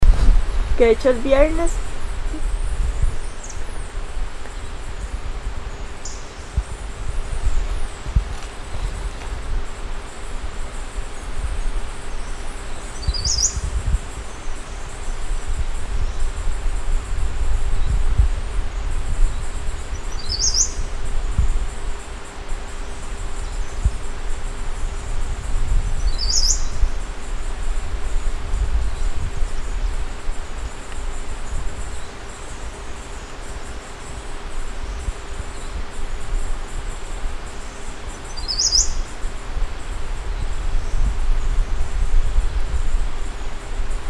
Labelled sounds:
Cabanis's Wren (Cantorchilus modestus)
- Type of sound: call
- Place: San Ramon de Tres Rios, Reserva del ICE, Cartago, Costa Rica
- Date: 2009-06-21 7:03